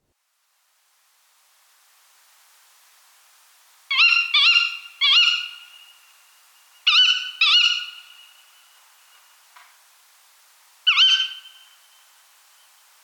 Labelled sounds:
Tawny Owl (Strix aluco)
- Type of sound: call
- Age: adult
- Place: Arrondissement de Chinon (near Savigné-sur-Lathan), Indre-et-Loire, Centre-Val de Loire, France
- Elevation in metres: 90
- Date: 2023-04-05 03:31